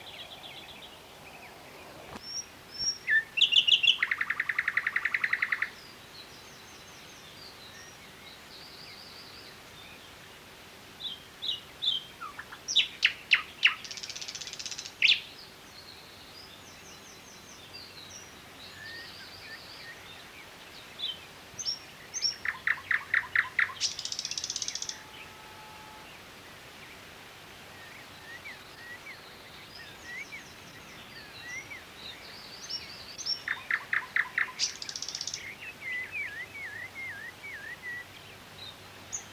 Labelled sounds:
Thrush Nightingale (Luscinia luscinia)
- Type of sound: song